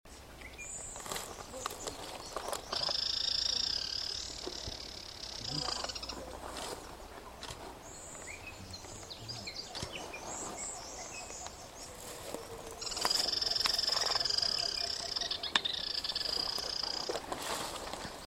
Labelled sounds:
Thamnornis (Thamnornis chloropetoides)
- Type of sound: call
- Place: Parc Mosa, Mangily, Ifaty, Toliara II, Toliara, Madagascar
- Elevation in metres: 20
- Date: 2013-11-18 06:00
- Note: The usual dry trilling series